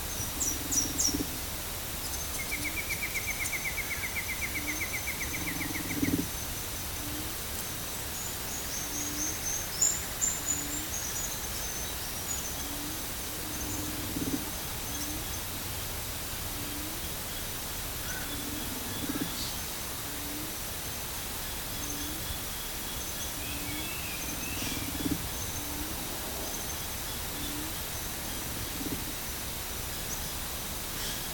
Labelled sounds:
Black-breasted Buttonquail (Turnix melanogaster)